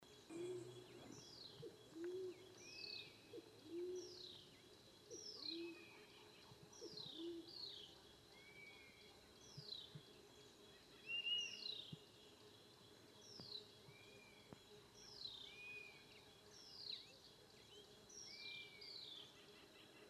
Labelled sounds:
Band-tailed Pigeon (Patagioenas fasciata)
- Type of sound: song
- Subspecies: fasciata
- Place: Mesa El Campanero, Yécora, Sonora, Mexico
- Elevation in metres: 2100
- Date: 2018-07-28 05:51
- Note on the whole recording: four widely-spaced songs by a distant bird; at the start, 3:29, 4:12, 5:43